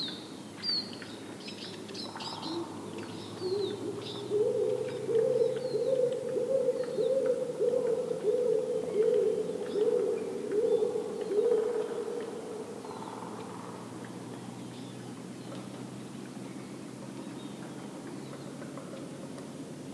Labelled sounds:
Stock Dove (Columba oenas)
- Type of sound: song